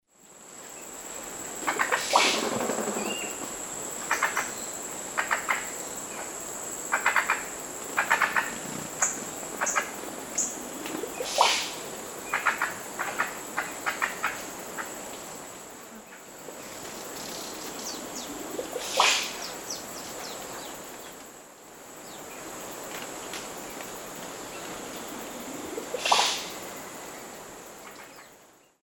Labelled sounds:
Chestnut-headed Oropendola (Psarocolius wagleri)
- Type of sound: call, song
- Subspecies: ridgwayi
- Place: Esmeraldas: Playa de Oro, village and vicinity, Río Santiago, Ecuador
- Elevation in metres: 60
- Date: 1996-09-26
- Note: Moore et al. 2013: Bird Sounds of Ecuador DVD Group of 12. Some intervals shortened